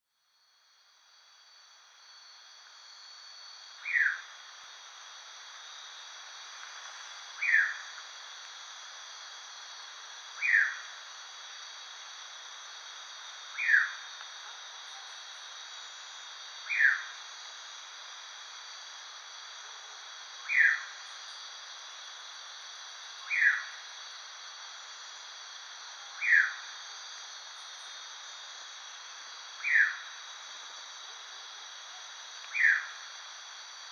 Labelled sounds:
Pauraque (Nyctidromus albicollis)
- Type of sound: call
- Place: Hotel Tinamú Birding Nature Reserve, Colombia
- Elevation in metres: 1200
- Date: 2022-07-08 19:27